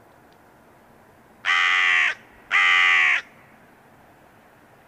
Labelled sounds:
Carrion Crow (Corvus corone)
- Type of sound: call
- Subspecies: corone
- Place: IJsselstein, IJsselstein, Utrecht, Netherlands
- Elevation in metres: 0
- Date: 2020-09-12 08:03